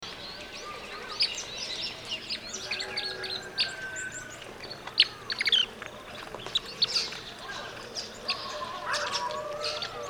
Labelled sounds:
Little Bee-eater (Merops pusillus)
- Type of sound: call
- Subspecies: ocularis
- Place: Simbo Resort, Lake Langano, Ethiopia
- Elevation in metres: 1600
- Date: 2014-12-28 06:50
- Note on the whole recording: calls from a pair of birds perched on the tops of small bushes in short but dense growth at the base of a tall cliff